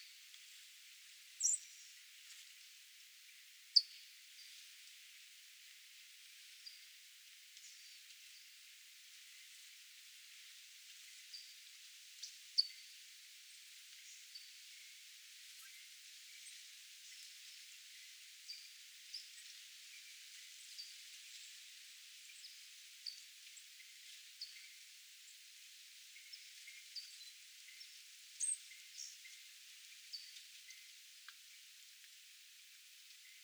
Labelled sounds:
California Towhee (Melozone crissalis)
- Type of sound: call